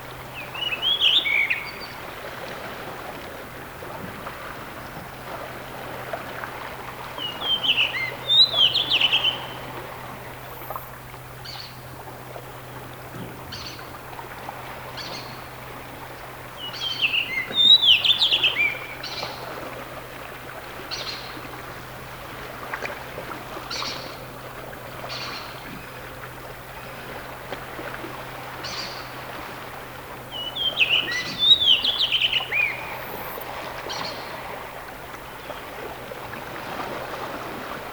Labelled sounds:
Blue Rock Thrush (Monticola solitarius)